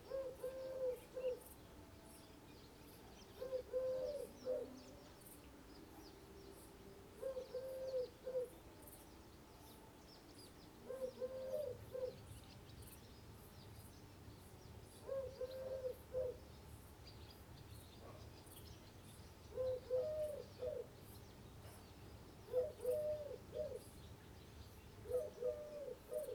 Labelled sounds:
Eurasian Collared Dove (Streptopelia decaocto)
- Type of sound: song